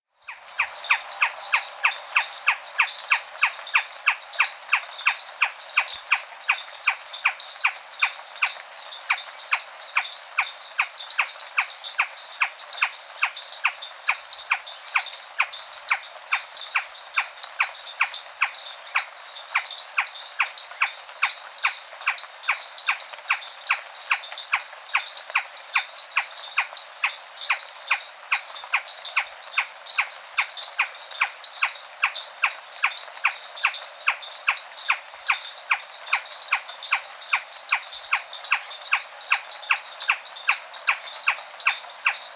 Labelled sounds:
Rufous-vented Tapaculo (Scytalopus femoralis)
- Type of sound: song
- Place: Abra Patricia road, San Martín, Peru
- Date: 2007-12-28 06:45
- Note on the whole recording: ID certainty 100%. (Archiv. tape 523 side A track 18 seq. A)